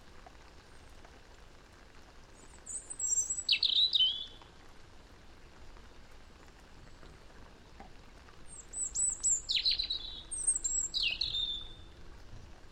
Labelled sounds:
European Robin (Erithacus rubecula)
- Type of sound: song